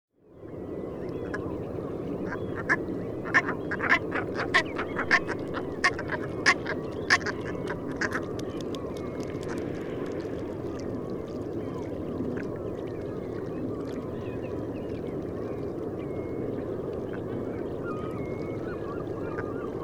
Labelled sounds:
Brant Goose (Branta bernicla)
- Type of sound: call
- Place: wad bij Lange Paal, Vlieland, Netherlands
- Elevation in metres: 0
- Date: 2012-04-29 20:00
- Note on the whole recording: quiet calls of a small bathing group